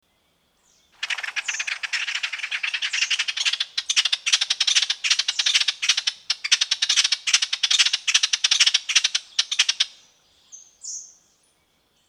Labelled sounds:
Grey-barred Wren (Campylorhynchus megalopterus)
- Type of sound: song
- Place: Volcan Nieve, Jalisco, Mexico
- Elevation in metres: 3000
- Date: 2016-06-10 07:03
- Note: song from the same birds as in XC330593. The faster series at the beginning is given while the birds are flying between trees, with the slower part coming right after they landed. Response to playback